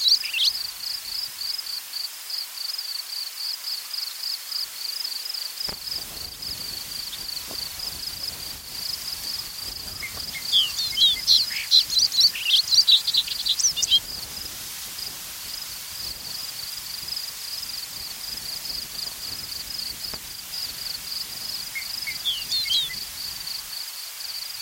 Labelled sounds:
Bobolink (Dolichonyx oryzivorus)
- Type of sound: song